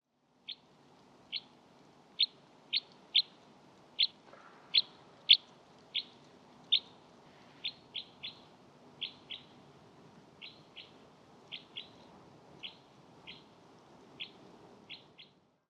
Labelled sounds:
Red Crossbill (Loxia curvirostra)
- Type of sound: flight call
- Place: Degersjön, Umeå Municipality, Västerbottens län, Sweden
- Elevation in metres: 50
- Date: 2024-03-06 08:00
- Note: SNR 55dB (ISO/ITU). Call type N4/C